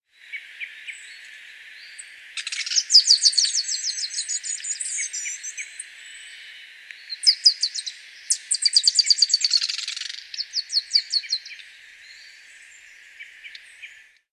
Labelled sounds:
Marcapata Spinetail (Cranioleuca marcapatae)
- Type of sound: song
- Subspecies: marcapatae
- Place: Manu road high, Peru
- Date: 2009-07-20 07:30
- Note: ID certainty 100%. (Archiv. tape 541 side A track 135 seq. A)